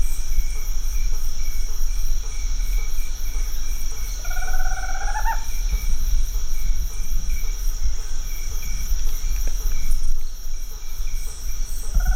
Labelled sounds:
Tropical Screech Owl (Megascops choliba)
- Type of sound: song